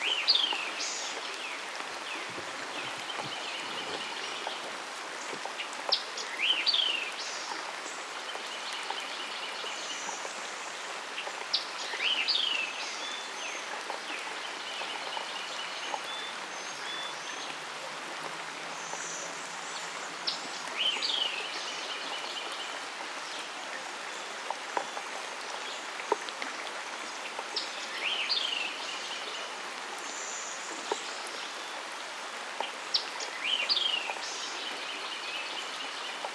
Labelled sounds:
White-eyed Vireo (Vireo griseus)
- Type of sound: song
- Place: Shawnee State Forest, Scioto County, Ohio, United States
- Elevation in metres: 180
- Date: 2018-05-05 07:10